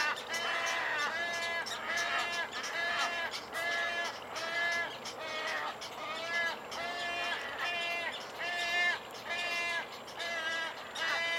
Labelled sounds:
Wood Stork (Mycteria americana)
- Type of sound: begging call